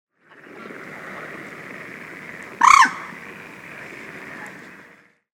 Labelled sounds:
Common Moorhen (Gallinula chloropus)
- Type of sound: call
- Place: IVM Preserved country (near Udenhout), Tilburg, Noord-Brabant, Netherlands
- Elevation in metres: 10
- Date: 2020-04-11 20:30